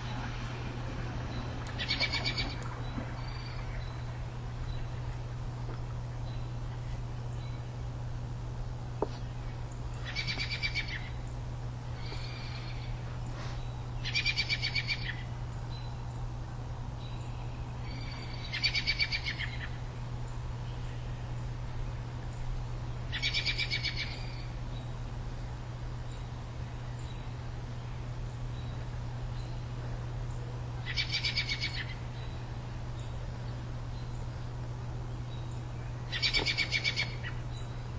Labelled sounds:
American Robin (Turdus migratorius)
- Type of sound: call